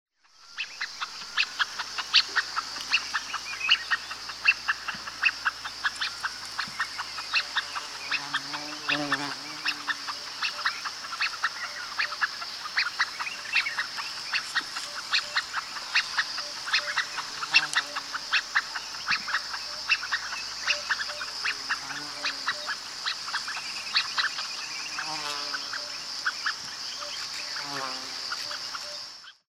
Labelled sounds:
Spur-winged Goose (Plectropterus gambensis)
- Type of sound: call
- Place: Kasanka National Park, Northern Province, Zambia
- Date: 2016-09-21 18:00